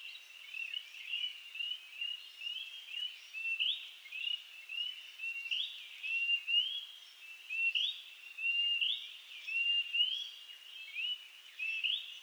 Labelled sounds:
Greater Pewee (Contopus pertinax)
- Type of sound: dawn song